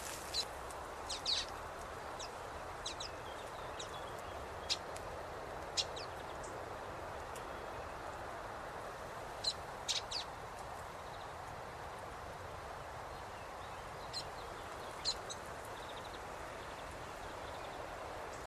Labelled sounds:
Common Waxbill (Estrilda astrild)
- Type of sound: call